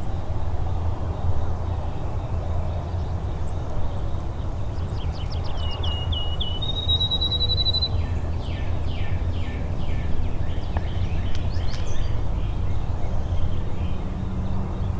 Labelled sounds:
Field Sparrow (Spizella pusilla)
- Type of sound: song